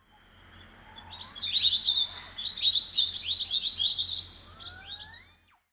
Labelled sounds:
Weebill (Smicrornis brevirostris)
- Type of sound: song
- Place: Capertee River, NSW, Australia
- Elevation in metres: 320
- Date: 2013-11-21 10:00